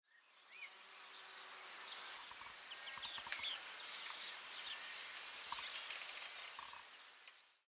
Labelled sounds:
Tree Pipit (Anthus trivialis)
- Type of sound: flight call
- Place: Naturpark Stromberg-Heuchelberg, Baden-Württemberg, Germany
- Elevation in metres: 380
- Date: 2015-06-01
- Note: Two different kinds of calls in low flight from one tree to the next. Southern slope with few trees and bushes between forest and meadows / farmland. Noon